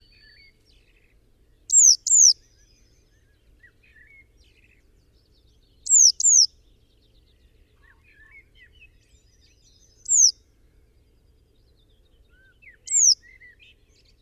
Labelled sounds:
Western Yellow Wagtail (Motacilla flava)
- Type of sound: call, flight call
- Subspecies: flavissima
- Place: Ryedale District, (near Helperthorpe), North Yorkshire, England, United Kingdom
- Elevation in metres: 80
- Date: 2019-05-14 06:25
- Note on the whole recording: Yellow wagtail call ... not filtered ... parabolic on tripod ... background noise